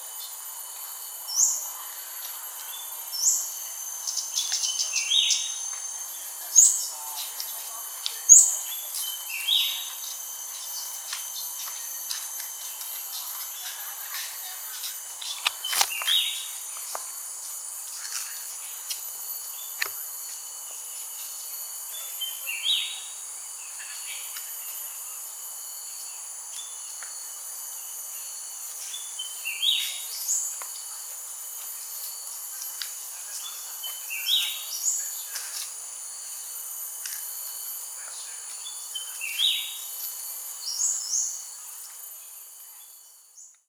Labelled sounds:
Black-crested Bulbul (Rubigula flaviventris)
- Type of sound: song